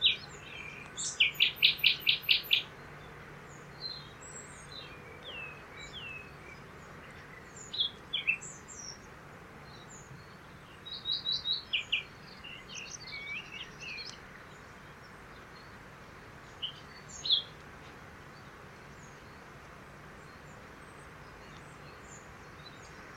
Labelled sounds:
Common Nightingale (Luscinia megarhynchos)
- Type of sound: song